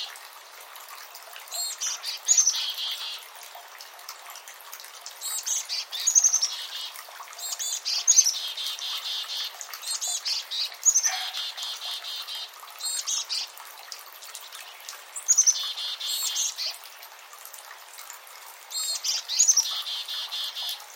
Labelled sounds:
Black-capped Chickadee (Poecile atricapillus)